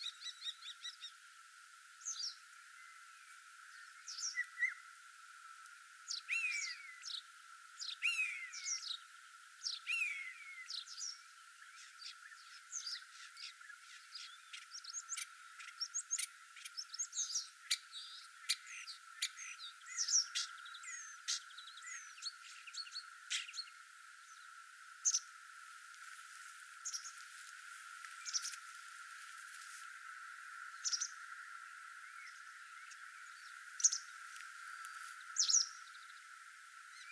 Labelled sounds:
Common Starling (Sturnus vulgaris)